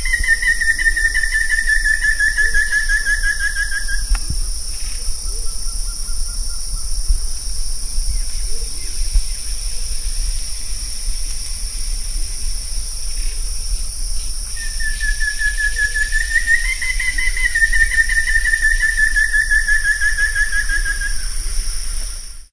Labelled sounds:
Rufous-fronted Antthrush (Formicarius rufifrons)
- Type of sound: song